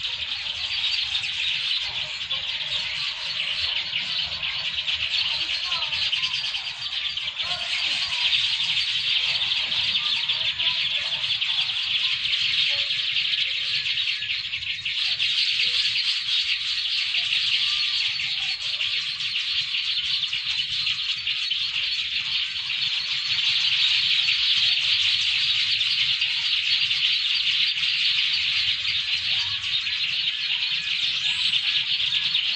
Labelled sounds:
Village Weaver (Ploceus cucullatus)
- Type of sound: song